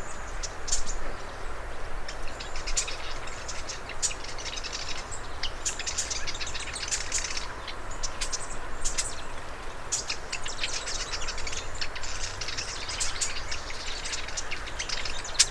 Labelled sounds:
Marsh Wren (Cistothorus palustris)